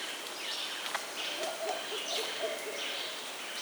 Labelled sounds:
Lesson's Motmot (Momotus lessonii)
- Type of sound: song
- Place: La Libertad, El Salvador
- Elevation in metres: 030
- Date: 2018-05-09 09:00